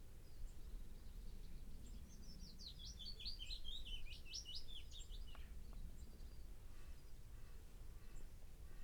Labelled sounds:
Willow Warbler (Phylloscopus trochilus)
- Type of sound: song
- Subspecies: trochilus
- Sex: male
- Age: adult
- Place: Ryedale District (near Helperthorpe), North Yorkshire, England, United Kingdom
- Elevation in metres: 80
- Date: 2020-08-18 06:36
- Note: Willow warbler song ... dpa 4060s in parabolic to MixPre 3 ... not edited ... background noise